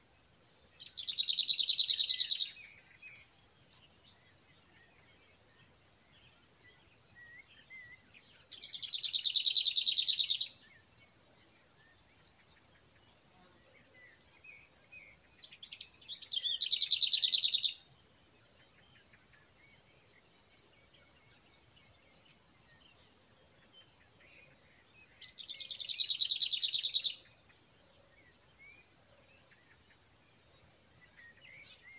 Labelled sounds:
Lesser Whitethroat (Curruca curruca)
- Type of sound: song
- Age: adult
- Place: Donja Bebrina, Općina Klakar, Brodsko-posavska županija, Croatia
- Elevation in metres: 90
- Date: 2021-05-15 08:30
- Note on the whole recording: habitat: thick and well developed Crataegus sp. bushes; singing from foliage